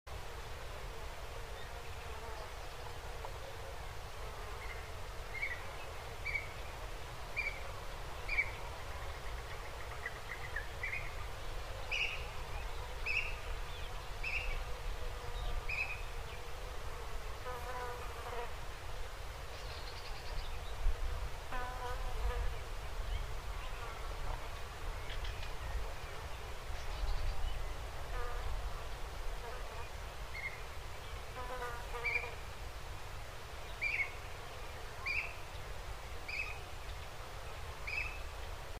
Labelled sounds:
Booted Eagle (Hieraaetus pennatus)
- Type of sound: call
- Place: castillo de las guardas, sevilla, andalucía, Spain
- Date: 2017-04-21
- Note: Llamada en nido. Hábitat en bosque mediterráneo de quercíneas